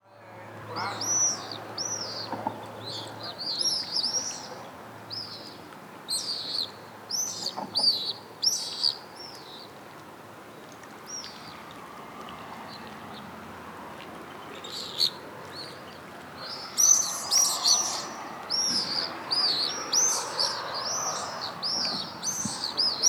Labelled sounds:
Pallid Swift (Apus pallidus)
- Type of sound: flight call
- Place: Tavira (Porto de Pesca), Tavira, Faro, Portugal
- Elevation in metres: 0
- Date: 2022-06-18 20:22